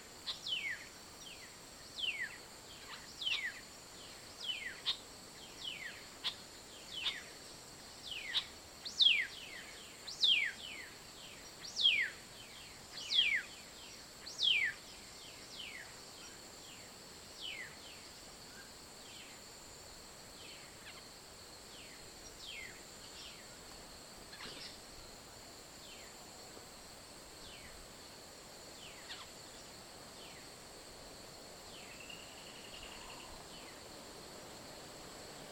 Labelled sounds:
Black-faced Monarch (Monarcha melanopsis)
- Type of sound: call